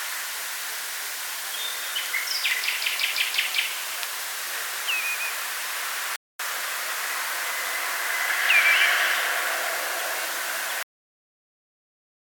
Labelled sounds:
Common Redshank (Tringa totanus)
- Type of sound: nocturnal flight call
- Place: Solsonès (near Solsona), Lleida, Catalunya, Spain
- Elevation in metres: 700
- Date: 2021-05-23 01:30